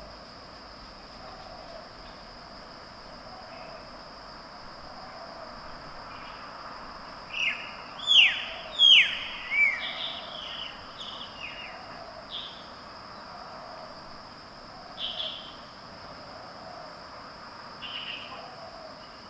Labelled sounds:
Crested Myna (Acridotheres cristatellus)